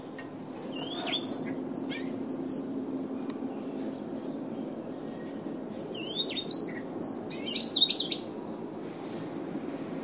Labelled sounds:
Siberian Rubythroat (Calliope calliope)
- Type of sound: song
- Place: Jiji Township, Nantou County, Taiwan
- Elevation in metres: 260
- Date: 2014-03-25 08:00